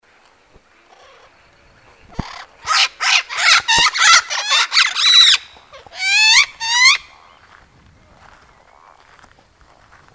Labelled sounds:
Vinaceous-breasted Amazon (Amazona vinacea)
- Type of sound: PEARCH, call
- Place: Minas Gerais, Brazil
- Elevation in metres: 668
- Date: 2013-06-20 08:16